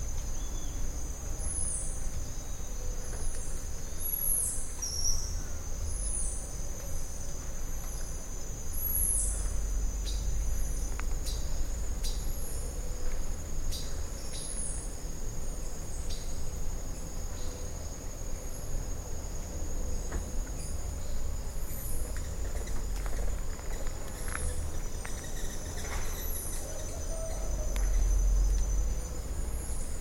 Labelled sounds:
Red-stained Woodpecker (Veniliornis affinis)
- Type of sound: call, flight call
- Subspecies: ruficeps
- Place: Campos de Bragança, Para, Brazil
- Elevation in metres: 10
- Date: 2013-10-07 07:00